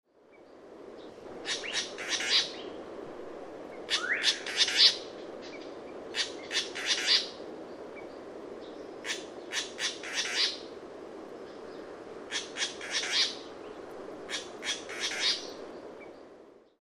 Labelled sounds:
Fiji Shrikebill (Clytorhynchus vitiensis)
- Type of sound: call
- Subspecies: brunneus
- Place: Vunisea - Namara Road, Kadavu, Fiji
- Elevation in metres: 100
- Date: 2012-06-28 13:32
- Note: Warning or alert calls. Same bird as XC 109233, now aware of my presence. Recording Equipment: Telinga Pro 7 Stereo Dat Mic, Sound Devices 702